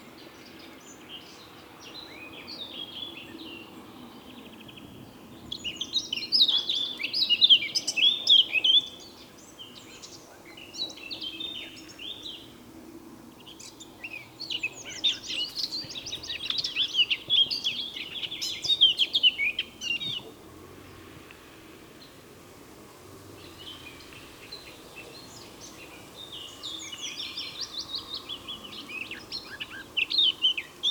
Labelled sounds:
Eurasian Blackcap (Sylvia atricapilla)